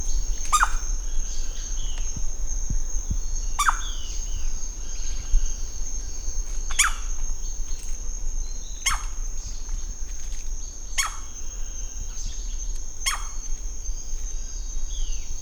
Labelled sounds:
Stresemann's Bristlefront (Merulaxis stresemanni)
- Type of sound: call
- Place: Macarani, Bahia, Brazil
- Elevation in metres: 320
- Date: 2016-09-25 17:30